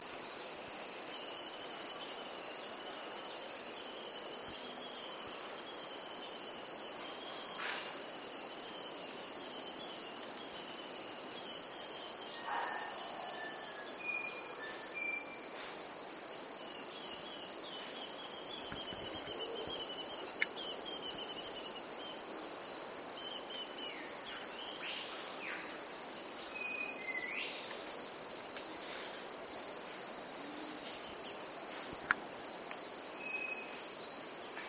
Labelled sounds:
Ashy-bellied White-eye (Zosterops citrinella)
- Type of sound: call
- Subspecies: albiventris
- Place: Mt Waiwuli near Letwurung, East Babar, Maluku Barat Daya, Maluku, Indonesia
- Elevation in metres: 300
- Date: 2011-08-11 09:00